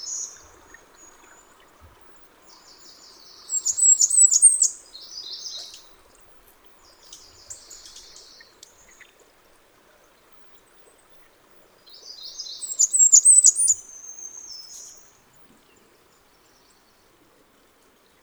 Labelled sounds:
Blackburnian Warbler (Setophaga fusca)
- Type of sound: song